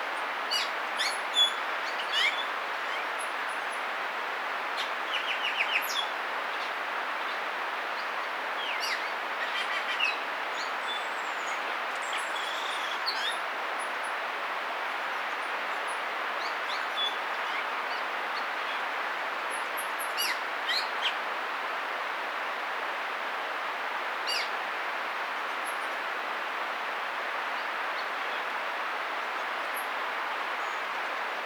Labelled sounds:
Austral Blackbird (Curaeus curaeus)